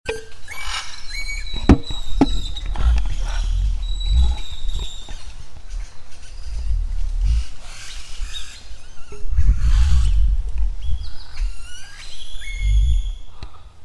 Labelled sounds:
Melodious Blackbird (Dives dives)
- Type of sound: song
- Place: Copan Ruinas, Copan, Honduras
- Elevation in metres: 700
- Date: 2014-10-12 08:00